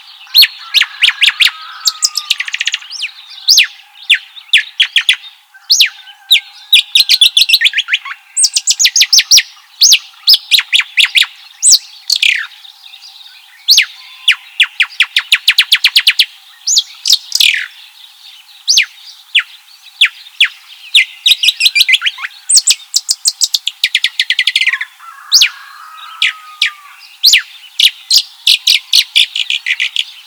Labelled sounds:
White-browed Sparrow-Weaver (Plocepasser mahali)
- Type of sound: song
- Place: Klerksdorp, Southern DC, North West, South Africa
- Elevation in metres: 1400
- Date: 2018-12-05 05:30
- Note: Wind noise reduced